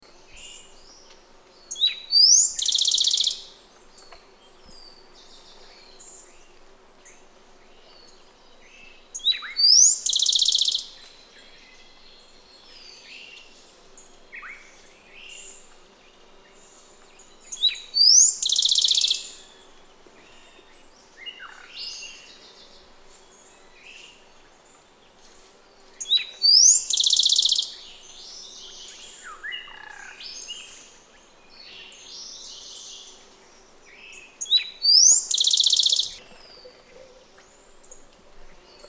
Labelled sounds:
Collared Towhee (Pipilo ocai)
- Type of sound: song
- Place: NE slope Volcan de Fuego, Jalisco, Mexico
- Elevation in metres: 2000
- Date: 2015-04-06 13:23